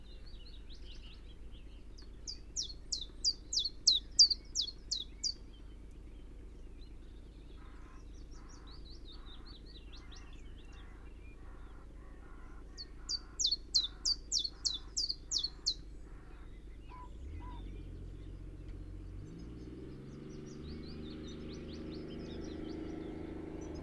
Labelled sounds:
Common Chiffchaff (Phylloscopus collybita)
- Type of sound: song
- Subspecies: collybita
- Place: Ryedale District (near West Lutton), North Yorkshire, England, United Kingdom
- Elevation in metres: 100
- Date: 2022-04-15 08:35